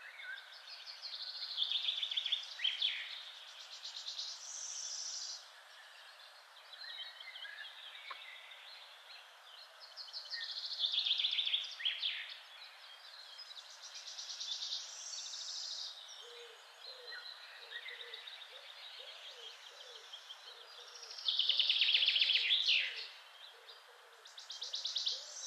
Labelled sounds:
Common Chaffinch (Fringilla coelebs)
- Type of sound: song